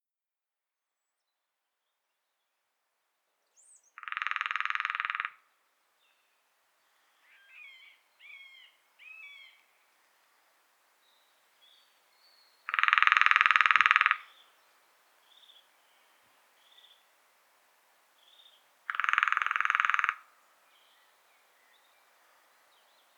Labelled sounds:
Lesser Spotted Woodpecker (Dryobates minor)
- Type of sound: call, drumming
- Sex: male
- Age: adult
- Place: Hoenderloo, Apeldoorn, Gelderland, Netherlands
- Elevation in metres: 70
- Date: 2022-04-11 09:40